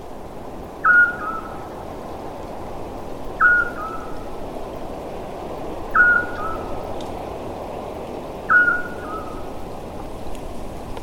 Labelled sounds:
Eurasian Scops Owl (Otus scops)
- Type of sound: song